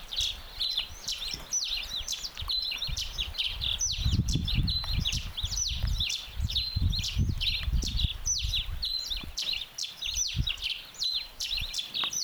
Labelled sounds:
Cape Sparrow (Passer melanurus)
- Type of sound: call